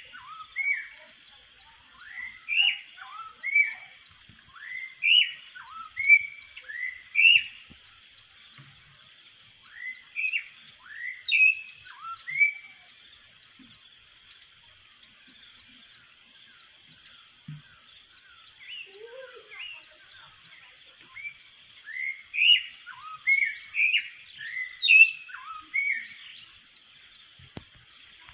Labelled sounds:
Rüppell's Robin-Chat (Cossypha semirufa)
- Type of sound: imitation